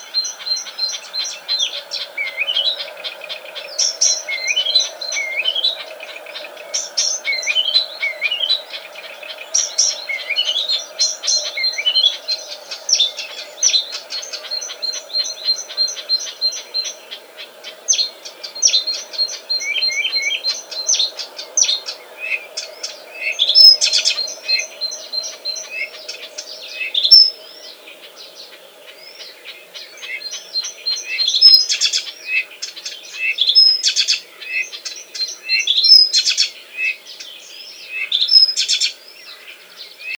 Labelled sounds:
Blyth's Reed Warbler (Acrocephalus dumetorum)
- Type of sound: call